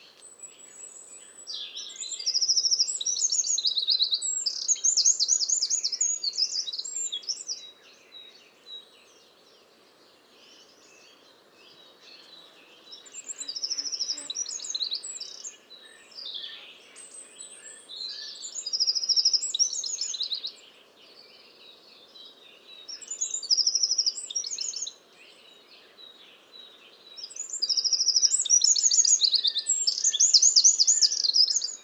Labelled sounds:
Eurasian Wren (Troglodytes troglodytes)
- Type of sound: song
- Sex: male
- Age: adult
- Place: Valle del Liebana, Spain
- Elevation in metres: 800
- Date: 2024-03-12 13:30
- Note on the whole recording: Bird singing, perched on an oak branch. You can also hear the flapping of the wings of a griffon vulture